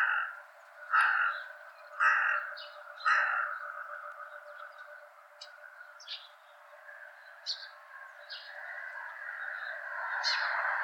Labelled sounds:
Carrion Crow (Corvus corone)
- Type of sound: call